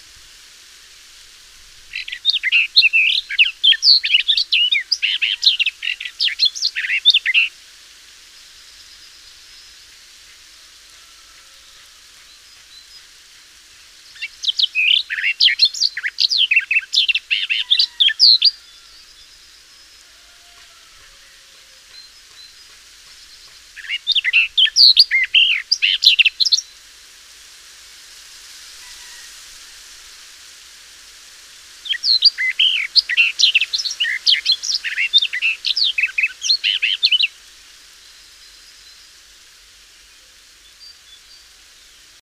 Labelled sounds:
Barred Warbler (Curruca nisoria)
- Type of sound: song